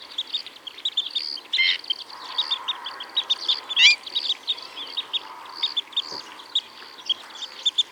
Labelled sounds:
Black-winged Stilt (Himantopus himantopus)
- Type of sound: call
- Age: juvenile
- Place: Saint-Laurent-d'Aigouze, Gard, Occitanie, France
- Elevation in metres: 0
- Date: 2017-07-30 06:30